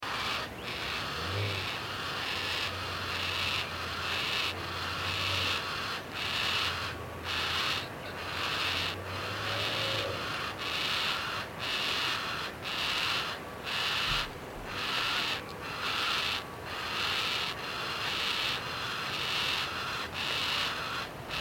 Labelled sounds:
Yellow-tailed Black Cockatoo (Zanda funerea)
- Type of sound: begging call
- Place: Fawkner, Darebin City, Victoria, Australia
- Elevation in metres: 80
- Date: 2021-09-24 15:30